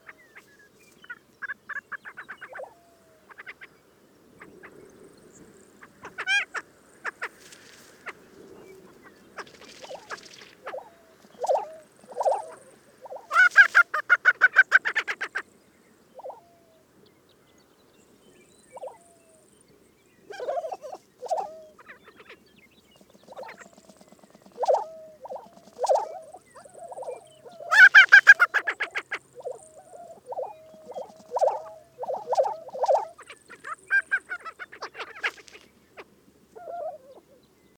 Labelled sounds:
Lesser Prairie Chicken (Tympanuchus pallidicinctus)
- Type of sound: lekking